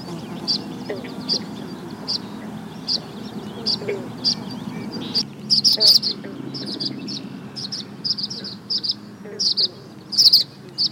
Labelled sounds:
Tree Swallow (Tachycineta bicolor)
- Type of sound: begging call